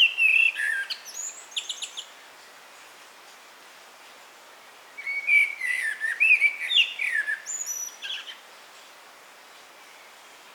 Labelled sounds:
Common Blackbird (Turdus merula)
- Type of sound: song